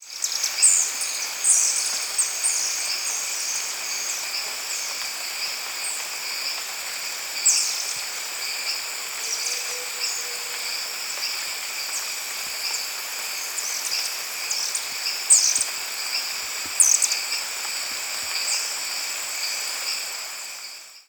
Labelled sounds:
Band-rumped Swift (Chaetura spinicaudus)
- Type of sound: flight call
- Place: Kourou, piste de la Montagne Plomb, French Guiana
- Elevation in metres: 10
- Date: 2020-01-13 16:30